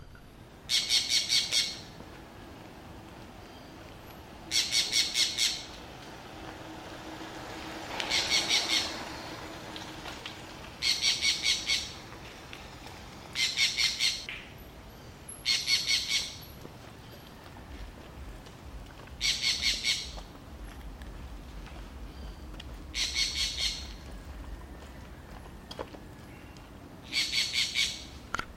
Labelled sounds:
Green Jay (Cyanocorax luxuosus)
- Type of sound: call
- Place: Reserva del Merendón, Sendero de la Coca Cola. San Pedro Sula, Cortés, Honduras
- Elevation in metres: 360
- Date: 2014-11-09 10:00